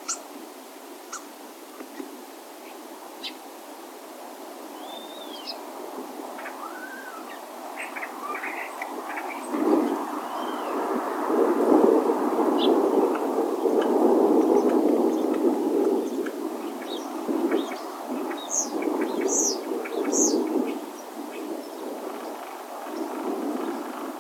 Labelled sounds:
Common Starling (Sturnus vulgaris)